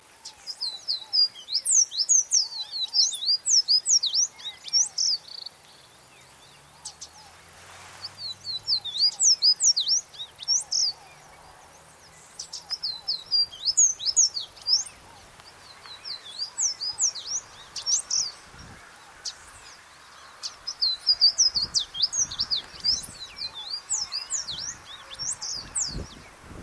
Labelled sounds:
Ruddy-breasted Seedeater (Sporophila minuta)
- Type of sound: song
- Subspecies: parva
- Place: Tonalá, Chiapas, Mexico
- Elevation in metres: 30
- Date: 2015-07-13 10:45